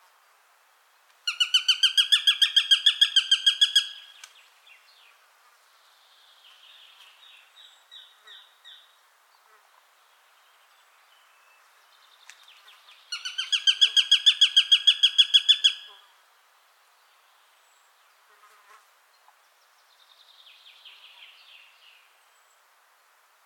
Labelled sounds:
Eurasian Sparrowhawk (Accipiter nisus)
- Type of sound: alarm call
- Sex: female, male
- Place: Noteć Forest, Greater Poland Voivodeship, Poland
- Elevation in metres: 70
- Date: 2022-06-19 11:30
- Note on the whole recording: young, pine forest, female closer, male's call in the background